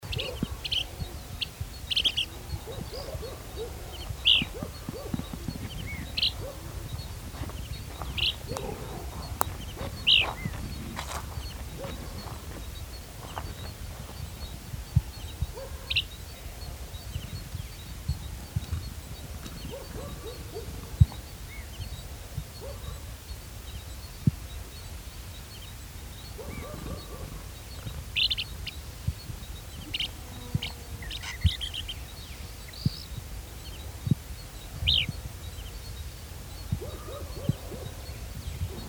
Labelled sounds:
Chilean Elaenia (Elaenia chilensis)
- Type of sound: call
- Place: Chuquisaca: Virquipampa Campamento, 14.2 km SE Padilla, 2770 m, Bolivia
- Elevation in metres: 2630
- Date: 2023-01-17 07:30